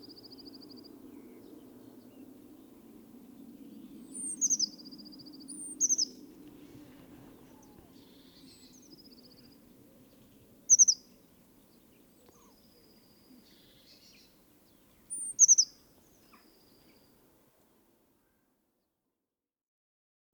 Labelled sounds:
Eurasian Blue Tit (Cyanistes caeruleus)
- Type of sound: song